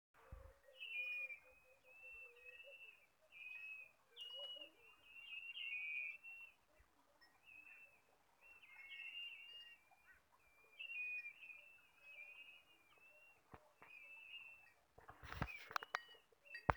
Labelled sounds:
Blue-naped Mousebird (Urocolius macrourus)
- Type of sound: call
- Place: Rombo, Kajiado County, Kenya
- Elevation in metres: 1200
- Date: 2018-07-14 13:04
- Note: several birds calling on top of a tree near a river bank